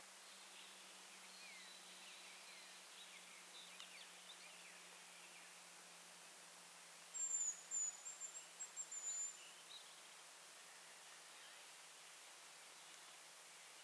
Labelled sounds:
Hazel Grouse (Tetrastes bonasia)
- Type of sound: song
- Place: Arrondissement de Pontarlier (near Châtelblanc), Doubs, Bourgogne-Franche-Comté, France
- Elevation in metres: 1100
- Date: 2024-04-12 21:00
- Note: Approximate location